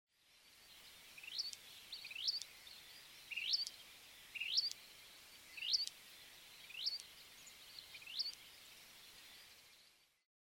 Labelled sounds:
Scarlet Flycatcher (Pyrocephalus rubinus)
- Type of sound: song
- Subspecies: rubinus
- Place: La Rinconada (3km al SW de Saladillo), Saladillo, Buenos Aires, Argentina
- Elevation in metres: 45